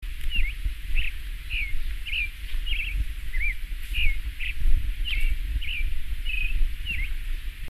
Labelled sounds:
Creamy-bellied Thrush (Turdus amaurochalinus)
- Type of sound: song
- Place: Espraiado, Canelinha, Santa Catarina, Brazil
- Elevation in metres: 140
- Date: 2009-12-09